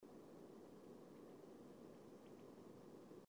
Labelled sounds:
Common Quail (Coturnix coturnix)
- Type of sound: nocturnal flight call
- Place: Gent, Oost-Vlaanderen, Vlaanderen, Belgium
- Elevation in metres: 10
- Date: 2020-06-02 02:00